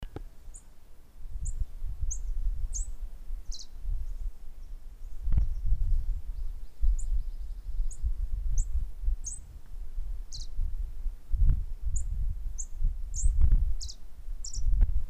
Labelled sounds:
Botteri's Sparrow (Peucaea botterii)
- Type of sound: call
- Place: Circulo Montana, Santa Cruz County, Arizona, United States
- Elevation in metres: 1300
- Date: 2016-07-22 10:00